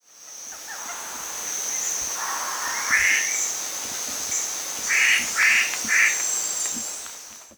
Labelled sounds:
Purple-throated Fruitcrow (Querula purpurata)
- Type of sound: call
- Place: Roura, Montagne des Chevaux, French Guiana
- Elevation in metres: 110
- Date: 2019-12-15 10:30